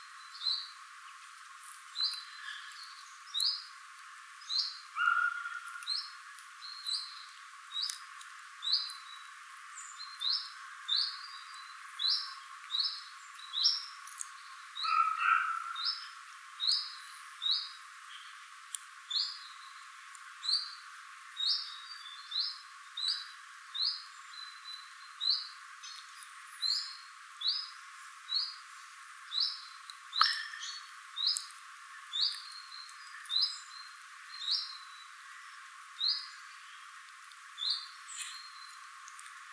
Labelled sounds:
Common Chiffchaff (Phylloscopus collybita)
- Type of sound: call